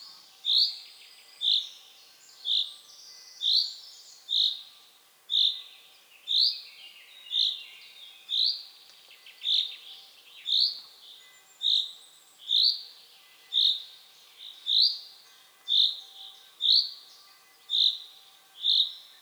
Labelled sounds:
Common Chaffinch (Fringilla coelebs)
- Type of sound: call
- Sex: male
- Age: adult
- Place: Waldrand FM Hofstetten, Landsberg/lech, Upper Bavaria, Bavaria, Germany
- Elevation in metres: 700
- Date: 2010-05-09 09:46